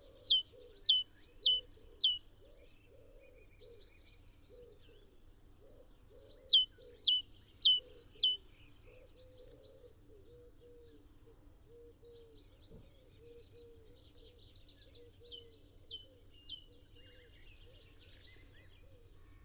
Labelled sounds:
Great Tit (Parus major)
- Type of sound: song